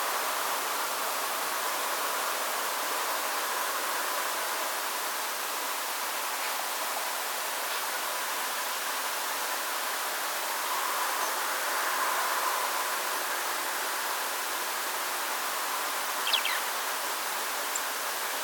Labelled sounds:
Eurasian Skylark (Alauda arvensis)
- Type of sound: nocturnal flight call